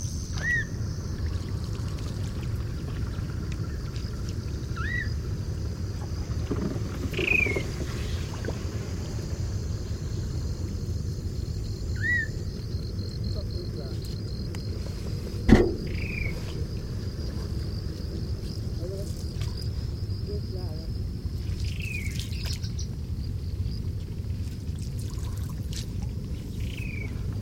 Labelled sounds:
Chestnut-capped Babbler (Timalia pileata)
- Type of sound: call
- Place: Lake Inle, Myanmar
- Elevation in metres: 900
- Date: 2013-02-02 07:30
- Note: Recorded from a small boat in dense reed. Two different calls are believed to belong to the same caller. Thanks for any hints